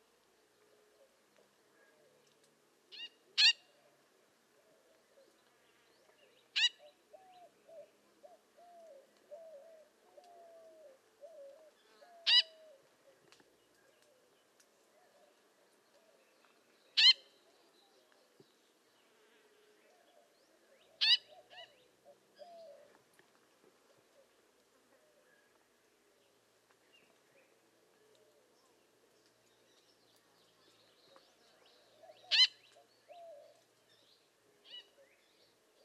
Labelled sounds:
Streak-backed Oriole (Icterus pustulatus)